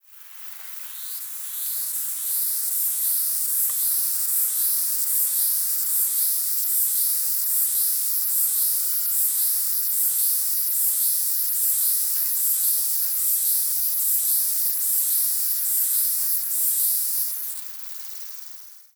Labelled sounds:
Stripe-winged Grasshopper (Stenobothrus lineatus)
- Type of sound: calling song
- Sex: male
- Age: adult
- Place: Naturschutzgebiet Heulerberg, Baden-Württemberg, Germany
- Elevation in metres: 300
- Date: 2023-08-10 13:27
- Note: Sunny. Volume +33 dB, HPF 2000 Hz 12 dB